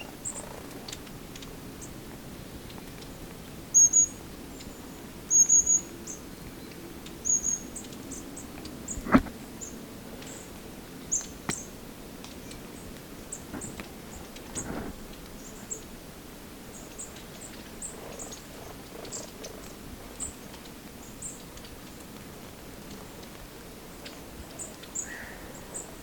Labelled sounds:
Long-tailed Tit (Aegithalos caudatus)
- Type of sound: call